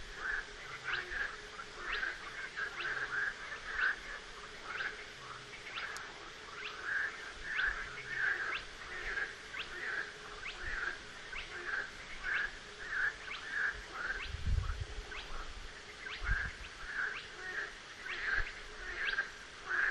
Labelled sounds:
Spotted Crake (Porzana porzana)
- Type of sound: song